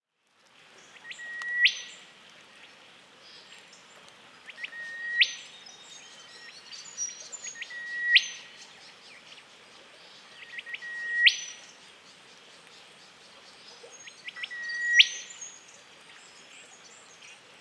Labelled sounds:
Rufous Whistler (Pachycephala rufiventris)
- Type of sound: call, song
- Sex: male
- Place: Dunn's Swamp, Wollemi National Park, New South Wales, Australia
- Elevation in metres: 650
- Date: 2016-10-24 09:00